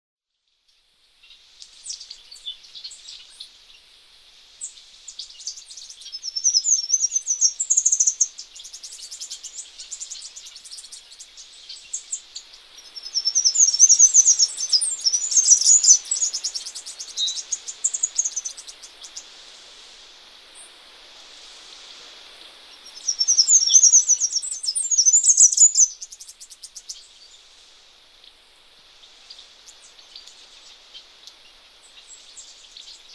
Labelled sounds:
Three-striped Warbler (Basileuterus tristriatus)
- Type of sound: song
- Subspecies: meridanus
- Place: Dinira National Park, Lara, Venezuela
- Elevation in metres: 2400
- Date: 1997-12-27 12:00
- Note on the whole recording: ID certainty 100%. (Archiv. tape 62 side A track 30 seq. C)